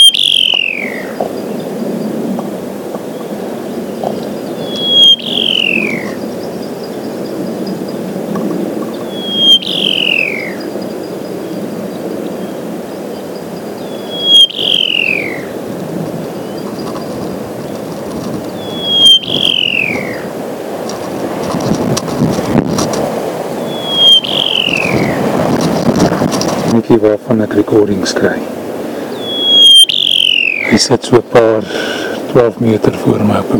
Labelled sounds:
African Rock Pipit (Anthus crenatus)
- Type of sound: song